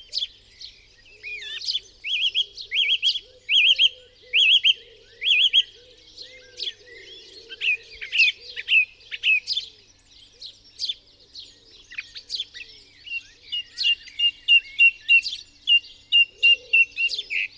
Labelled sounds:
Song Thrush (Turdus philomelos)
- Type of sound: song